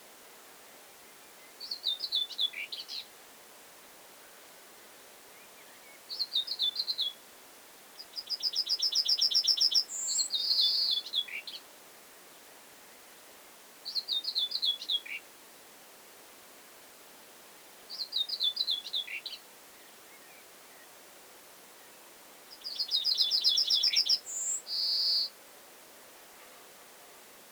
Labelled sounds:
Common Whitethroat (Curruca communis)
- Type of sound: song